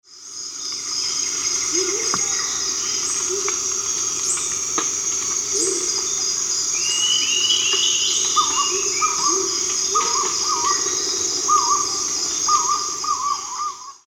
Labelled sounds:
White-cheeked Antbird (Gymnopithys leucaspis)
- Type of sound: song
- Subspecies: castaneus
- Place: Sucumbíos: 'Sacha Lodge', n bank Río Napo, Ecuador
- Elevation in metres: 230
- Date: 1995-02-15 07:40